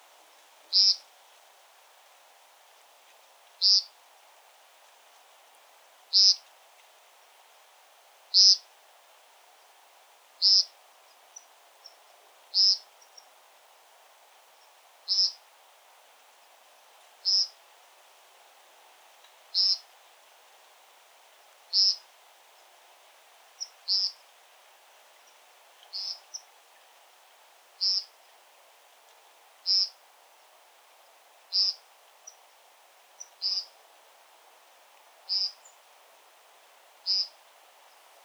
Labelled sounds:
American Woodcock (Scolopax minor)
- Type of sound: call
- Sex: male
- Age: adult
- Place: Chapel Hill, Orange County, North Carolina, United States
- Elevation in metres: 70
- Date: 2024-02-06 18:00